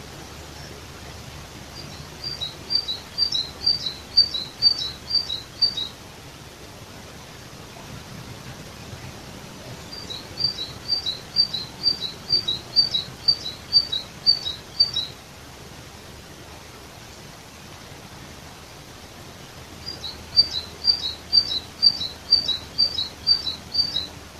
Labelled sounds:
Great Tit (Parus major)
- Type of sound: song